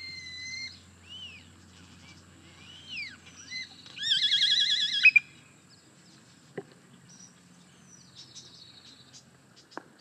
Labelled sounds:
Great-tailed Grackle (Quiscalus mexicanus)
- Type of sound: song